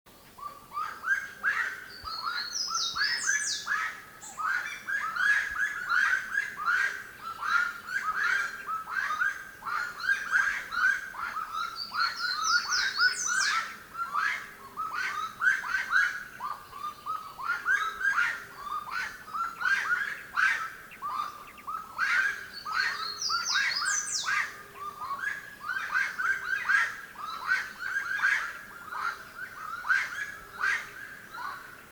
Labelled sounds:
Slaty-breasted Wood Rail (Aramides saracura)
- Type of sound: song
- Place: Atibaia, SP, Brazil
- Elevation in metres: 800
- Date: 2013-08-23 07:30